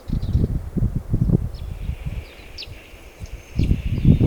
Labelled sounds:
Eastern Bonelli's Warbler (Phylloscopus orientalis)
- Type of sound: call
- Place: Isole Tremiti, Foggia, Apulia, Italy
- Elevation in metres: 50
- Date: 2015-04-29 12:30